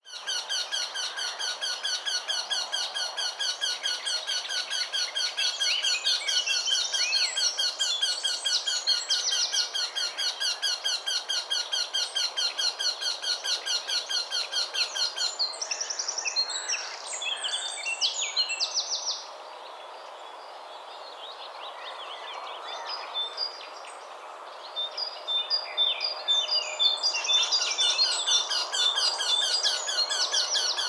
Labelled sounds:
Eurasian Wryneck (Jynx torquilla)
- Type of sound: song
- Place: Main-Kinzig-Kreis (near Maintal), Darmstadt, Hessen, Germany
- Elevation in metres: 120
- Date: 2022-04-23 08:00